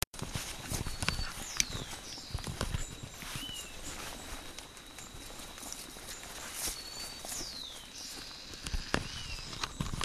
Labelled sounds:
Rufous-collared Sparrow (Zonotrichia capensis)
- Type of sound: song
- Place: Urpuma, Sandillani, PNN Cotapata, La Paz, Bolivia
- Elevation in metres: 1950